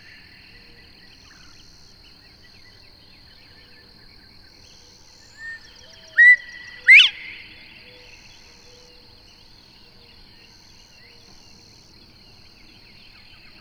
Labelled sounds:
Northern Bobwhite (Colinus virginianus)
- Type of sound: song